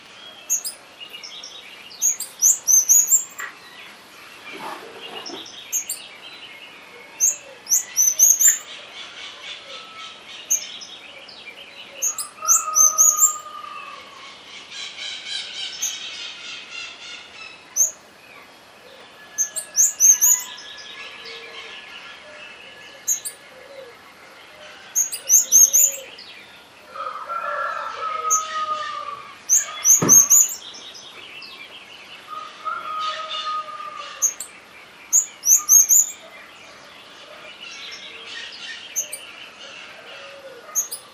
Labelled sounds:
Crowned Slaty Flycatcher (Griseotyrannus aurantioatrocristatus)
- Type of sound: song
- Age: adult
- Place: Reserva do Setor Sítio de Recreio Caraíbas-Goiânia, Goiás, Brazil
- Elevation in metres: 750
- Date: 2020-10-05 5:46